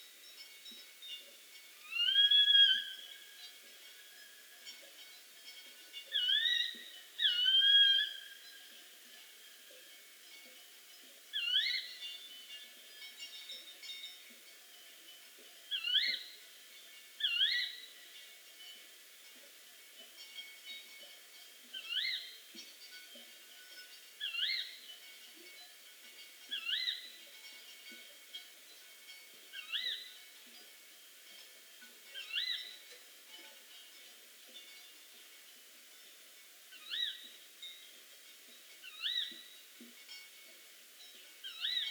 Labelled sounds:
Tawny Owl (Strix aluco)
- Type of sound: call
- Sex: female
- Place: Gänsbrunnen, Thal District, Canton of Solothurn, Switzerland
- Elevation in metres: 950
- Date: 2015-10-09 01:46